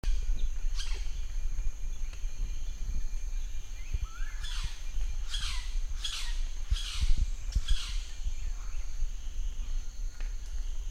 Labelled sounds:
Scaly-breasted Woodpecker (Celeus grammicus)
- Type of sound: flight call
- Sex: male
- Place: Itaituba, Para, Brazil
- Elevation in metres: 180
- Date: 2011-12-03 08:30